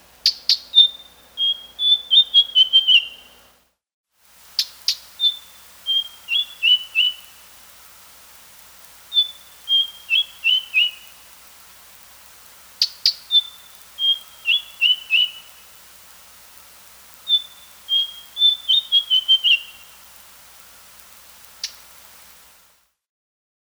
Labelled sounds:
Pale Blue Flycatcher (Cyornis unicolor)
- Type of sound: song